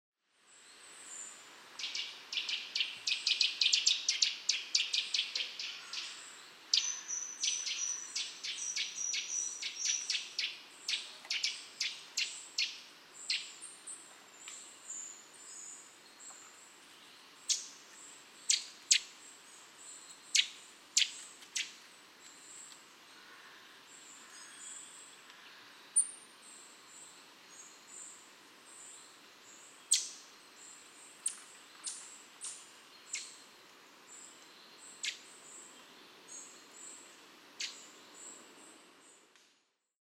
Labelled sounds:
Eurasian Nuthatch (Sitta europaea)
- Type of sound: call
- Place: Boortmeerbeek, Vlaams-Brabant, Vlaanderen, Belgium
- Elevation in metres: 10
- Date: 2017-07-16 8:00